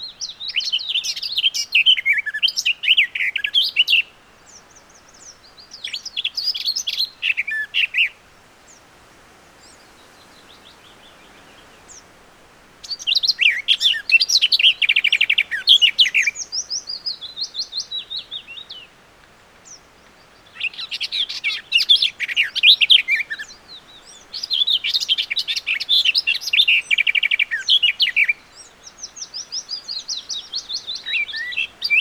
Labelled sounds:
Garden Warbler (Sylvia borin)